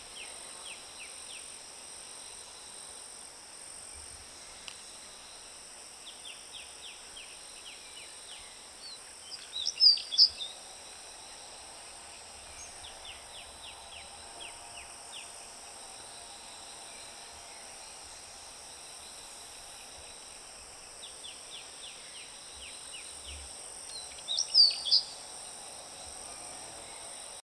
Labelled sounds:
African Stonechat (Saxicola torquatus)
- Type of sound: song